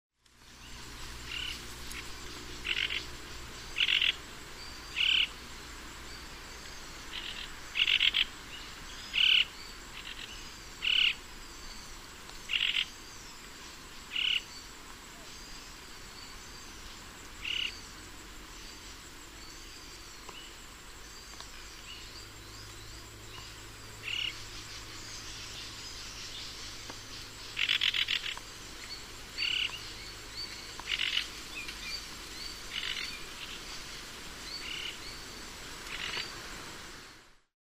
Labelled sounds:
Blue Vanga (Cyanolanius madagascarinus)
- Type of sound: call
- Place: Ankarafantsika NP, Mahajanga, Madagascar
- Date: 2012-10-11 09:00